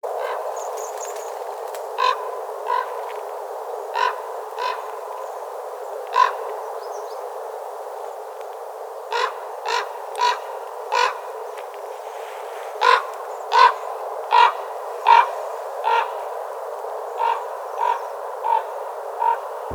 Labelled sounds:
Northern Raven (Corvus corax)
- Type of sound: flight call
- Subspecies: corax
- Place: Cheboksary, gorod Cheboksary, Республика Чувашская - Чувашия, Russian Federation
- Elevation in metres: 190
- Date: 2014-11-22 10:00